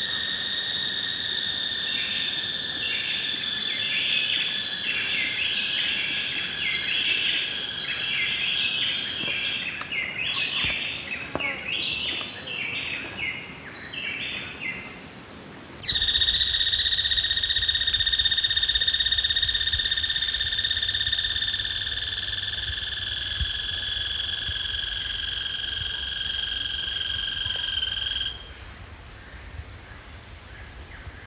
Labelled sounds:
Santa Marta Tapaculo (Scytalopus sanctaemartae)
- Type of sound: song